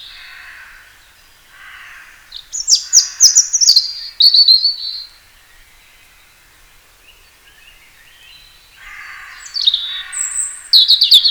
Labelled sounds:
European Robin (Erithacus rubecula)
- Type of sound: song